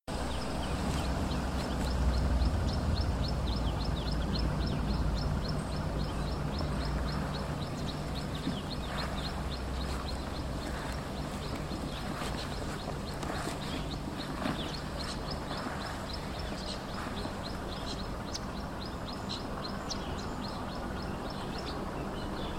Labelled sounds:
Bar-breasted Firefinch (Lagonosticta rufopicta)
- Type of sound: call
- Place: Rainforest Lodge, nr. Kakum National Park, Twifo, Central, Ghana
- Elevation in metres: 150
- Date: 2014-04-05 14:30